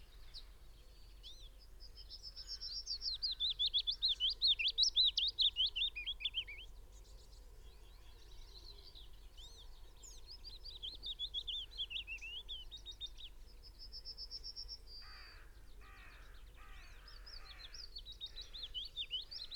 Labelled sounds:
Willow Warbler (Phylloscopus trochilus)